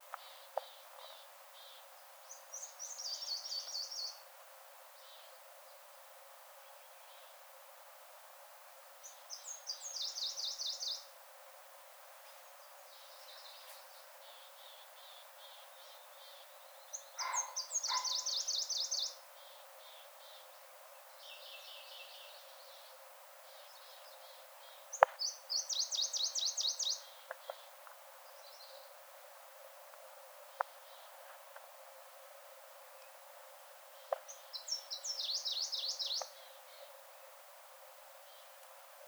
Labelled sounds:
Claudia's Leaf Warbler (Phylloscopus claudiae)
- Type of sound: song
- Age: adult
- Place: Da'anshan, Beijing, Beijing Shi, China
- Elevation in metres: 650
- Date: 2023-06-01 09:23